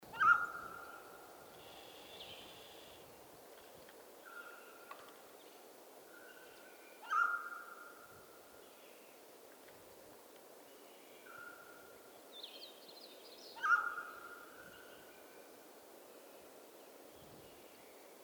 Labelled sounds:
Mountain Quail (Oreortyx pictus)
- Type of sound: song
- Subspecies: confinis
- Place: La Corona Arriba, Sierra San Pedro Martir, Baja California, Mexico
- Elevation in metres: 2400
- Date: 2006-05-10
- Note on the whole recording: song or perhaps what I would call advertising call in other quail